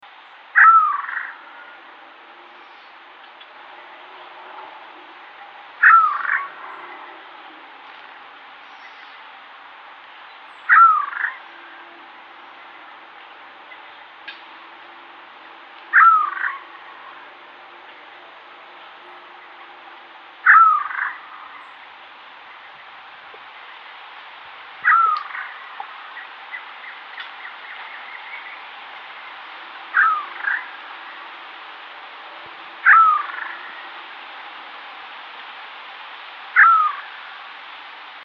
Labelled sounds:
Black-backed Antshrike (Thamnophilus melanonotus)
- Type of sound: call?
- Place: Cerro Chichiriviche, Morrocoy NP, Venezuela
- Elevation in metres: 220
- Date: 2009-02-24